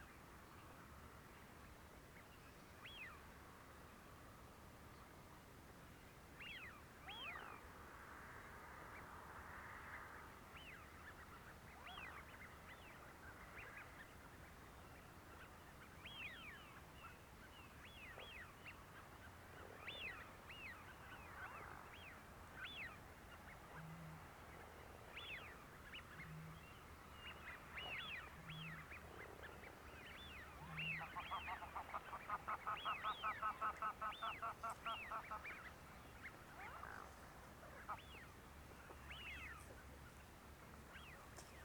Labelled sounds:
Eurasian Wigeon (Mareca penelope)
- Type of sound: call